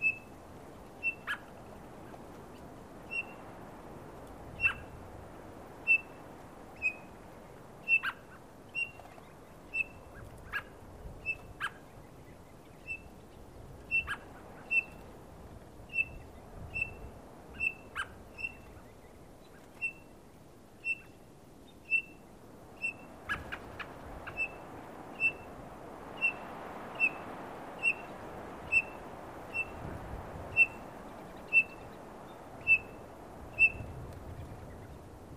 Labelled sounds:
Townsend's Solitaire (Myadestes townsendi)
- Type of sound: call